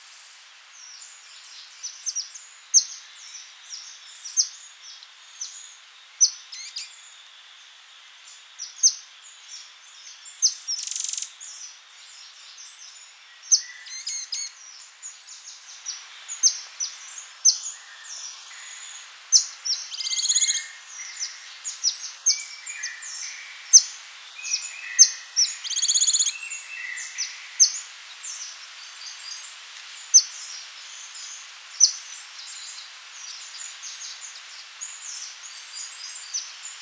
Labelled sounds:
Yellow-bellied Fantail (Chelidorhynx hypoxanthus)